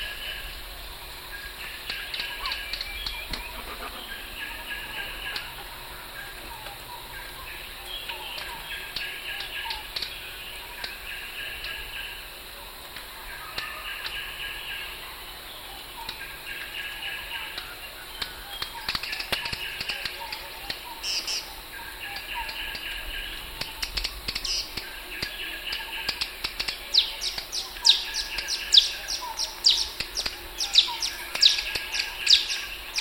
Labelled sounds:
Rufescent Prinia (Prinia rufescens)
- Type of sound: call, song
- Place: Tmat Boey, Preah Vihear Province, Cambodia
- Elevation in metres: 70
- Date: 2015-02-08 17:00